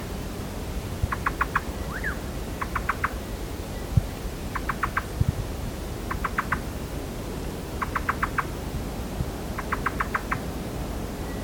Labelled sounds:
Blackish Tapaculo (Scytalopus latrans)
- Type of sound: song